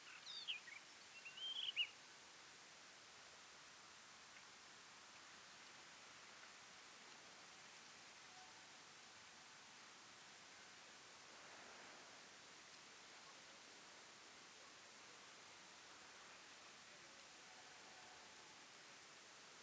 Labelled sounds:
Blue Rock Thrush (Monticola solitarius)
- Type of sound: nocturnal flight call, song
- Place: Port-Vendres, Pyrénées-Orientales, Occitanie, France
- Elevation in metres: 50
- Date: 2018-05-20 02:00